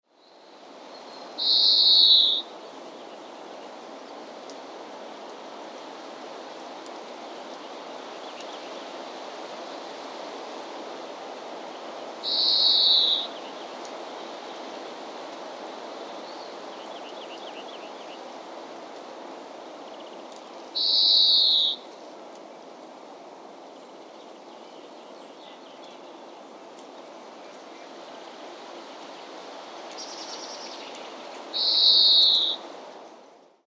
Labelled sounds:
European Greenfinch (Chloris chloris)
- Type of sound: song
- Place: Punta dos Espiños, Carreirón, Arousa, Galicia, Spain
- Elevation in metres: 0
- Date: 2022-05-27 21:30
- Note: Wheezes